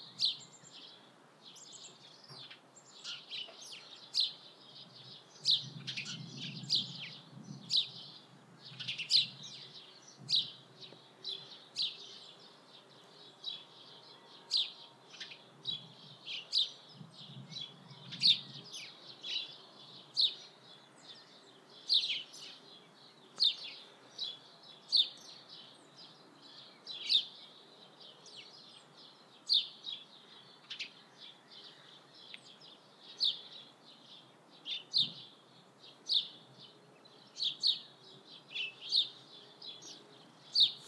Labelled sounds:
House Sparrow (Passer domesticus)
- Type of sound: call